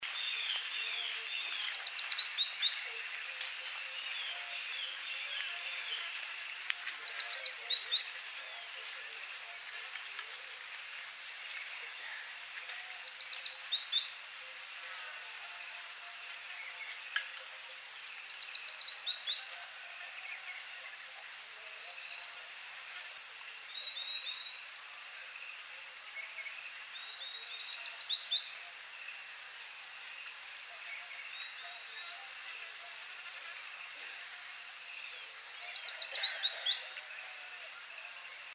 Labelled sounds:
Tropical Gnatcatcher (Polioptila plumbea)
- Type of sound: song
- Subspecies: atricapilla
- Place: Araripe National Forest, Crato, Ceará State, Brazil
- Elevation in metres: 900
- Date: 2013-01-16 09:00
- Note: Natural song from a male among dead branches in crown of tree about 7m up in dense short-stature (canopy about 7m) sandy-soil forest